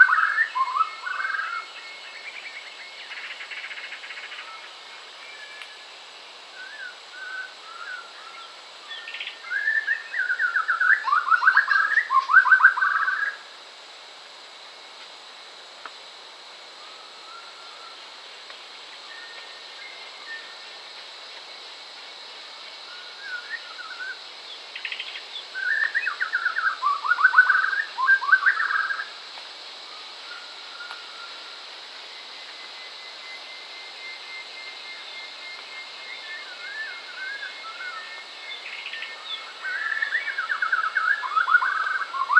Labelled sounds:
White-crowned Shama (Copsychus stricklandii)
- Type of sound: song